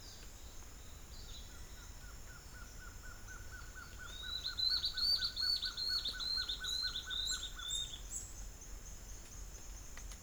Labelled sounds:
Spotted Antbird (Hylophylax naevioides)
- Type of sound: song